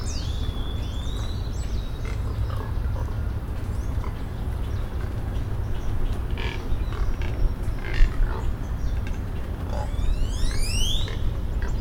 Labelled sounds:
Neotropic Cormorant (Nannopterum brasilianum)
- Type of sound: song